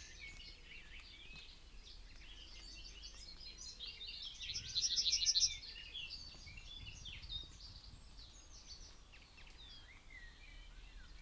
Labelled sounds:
Yellowhammer (Emberiza citrinella)
- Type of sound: song